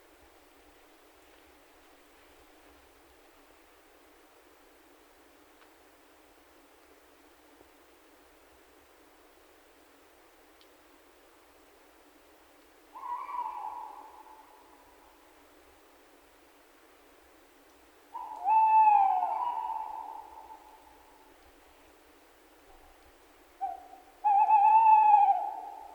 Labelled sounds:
Tawny Owl (Strix aluco)